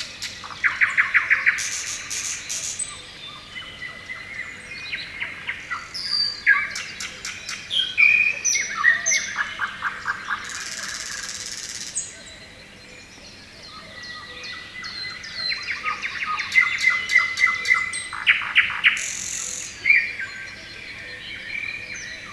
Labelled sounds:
Thrush Nightingale (Luscinia luscinia)
- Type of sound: song